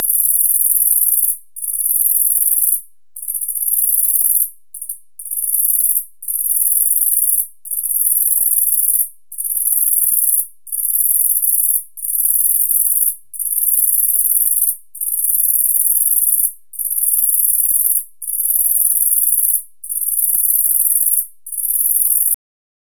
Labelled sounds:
Tenerife Green Bush-cricket (Calliphona koenigi)
- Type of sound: ? calling song
- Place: Canary Islands, Tenerife, Aguamansa, Caldera (28°21'N, 16°29'W), 4 vi 2015, coll. M. Heller, location:, Spain
- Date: 2015-09-01